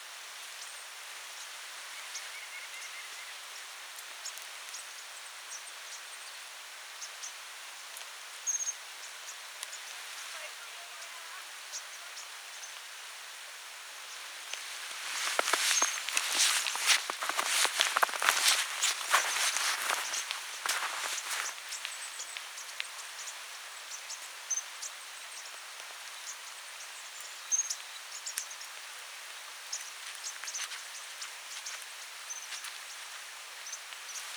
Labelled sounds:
American Bushtit (Psaltriparus minimus)
- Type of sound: call